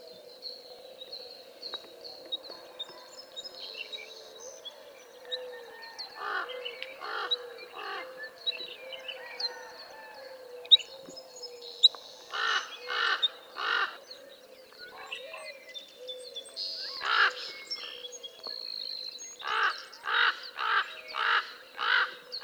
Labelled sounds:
Northern Raven (Corvus corax)
- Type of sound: call